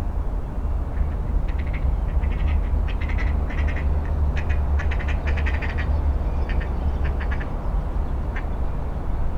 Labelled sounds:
Mallard (Anas platyrhynchos)
- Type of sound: nocturnal flight call
- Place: Arrondissement de Meaux (near Mouroux), Seine-et-Marne, Île-de-France, France
- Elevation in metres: 110
- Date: 2024-02-06 07:28